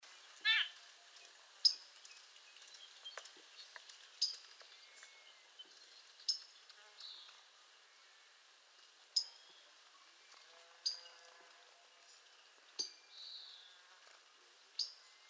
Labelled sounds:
Black-vented Oriole (Icterus wagleri)
- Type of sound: call, flight call
- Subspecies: castaneopectus
- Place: Rancho Santa Barbara, Sonora, Mexico
- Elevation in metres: 1200
- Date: 2018-05-10 18:48
- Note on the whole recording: one regular calls then whistled calls apparently from two birds taking off toward the end